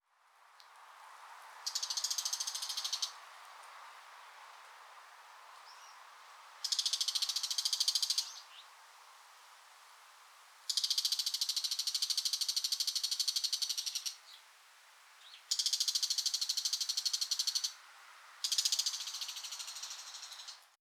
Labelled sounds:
Bull-headed Shrike (Lanius bucephalus)
- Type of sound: call
- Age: adult
- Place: Suncheon-si, Jeollanam-do, South Korea
- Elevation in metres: 10
- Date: 2023-04-17 15:00